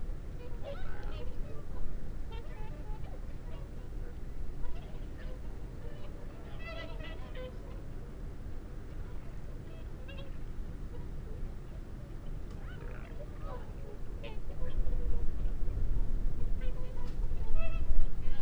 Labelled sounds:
Whooper Swan (Cygnus cygnus)